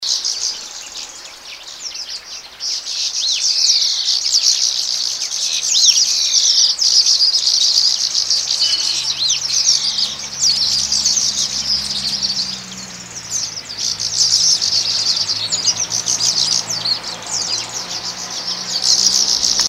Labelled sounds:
Rufous-vented Yuhina (Yuhina occipitalis)
- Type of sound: call
- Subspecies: occipitalis
- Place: Kori La, Mongar, Bhutan
- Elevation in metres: 2000
- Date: 2012-11-19 10:00
- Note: Contact calls from a large group moving through roadside brush. Loaded as Whiskered but once I found the photos from this site I noticed they were Rufous-vented hence the wrong MP3 tag